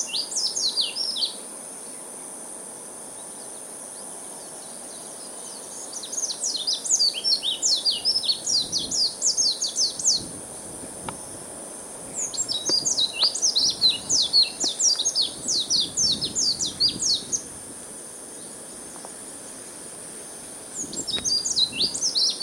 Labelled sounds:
Lowland White-eye (Zosterops meyeni)
- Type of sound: song